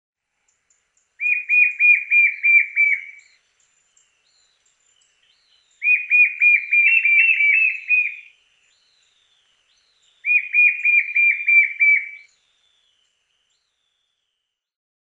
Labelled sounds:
White-shouldered Fire-eye (Pyriglena leucoptera)
- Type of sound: song
- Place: Yacutinga Lodge, Andresito, Misiones, Argentina
- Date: 2003-03-20